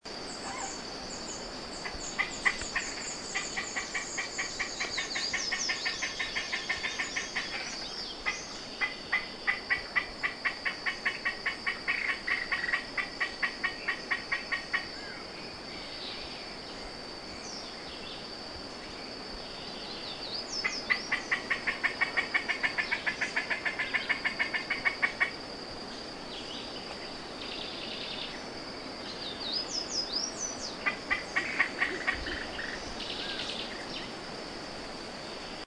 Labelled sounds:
Henna-capped Foliage-gleaner (Clibanornis rectirostris)
- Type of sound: call
- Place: Caetité, state of Bahia, 5 Km south from Brejinho das Ametistas, Brazil
- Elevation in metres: 970
- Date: 2009-10-17 09:30